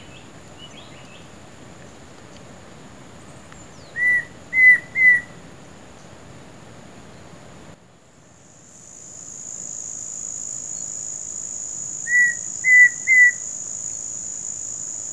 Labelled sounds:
White-bellied Antpitta (Grallaria hypoleuca)
- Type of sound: song
- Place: Hacia el mirador de las aves, Mocoa, Putumayo, Colombia
- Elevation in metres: 1600
- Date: 2018-11-29 10:13